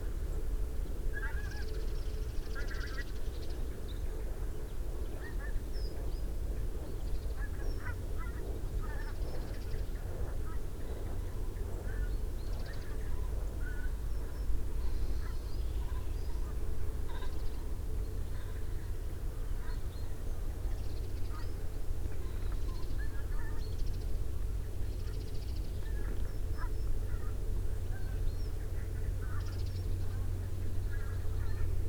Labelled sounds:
Pink-footed Goose (Anser brachyrhynchus)